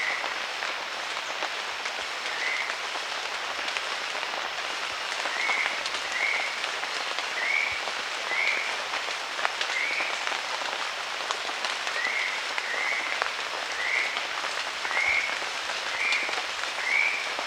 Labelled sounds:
Cryptic Treehunter (Cichlocolaptes mazarbarnetti)
- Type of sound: call